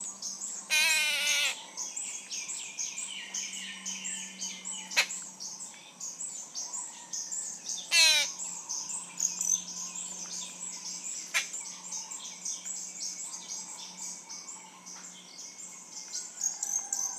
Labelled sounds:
Seychelles Bulbul (Hypsipetes crassirostris)
- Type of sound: call
- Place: Mahé, Baie Lazare, Seychelles
- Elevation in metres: 20
- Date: 2018-09-19 06:00
- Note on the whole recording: call while feeding